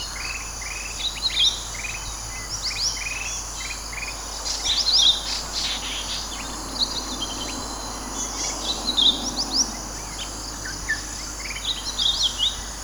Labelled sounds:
Scarlet Minivet (Pericrocotus speciosus)
- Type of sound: male singing